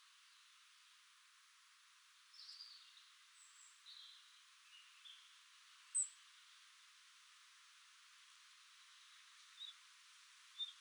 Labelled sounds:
Red-breasted Flycatcher (Ficedula parva)
- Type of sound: song